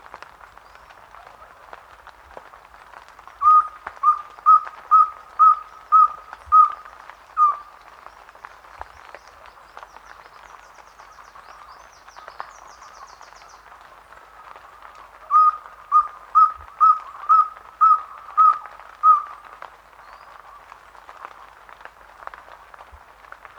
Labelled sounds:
Pale-billed Antpitta (Grallaria carrikeri)
- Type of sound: song